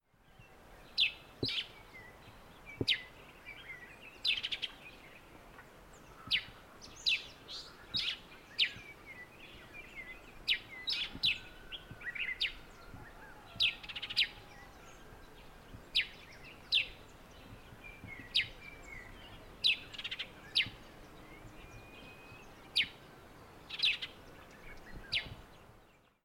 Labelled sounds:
Northern Grey-headed Sparrow (Passer griseus)
- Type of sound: call
- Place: Karanga River Drive, Moshi Urban, Kilimanjaro Region, Tanzania
- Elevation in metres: 950
- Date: 2019-02-15 07:30
- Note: Calling from exposed perch on roadside bush